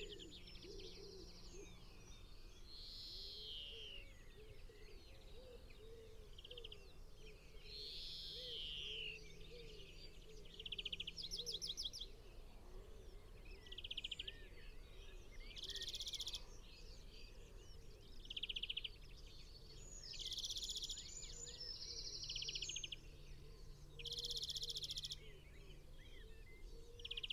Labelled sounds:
European Greenfinch (Chloris chloris)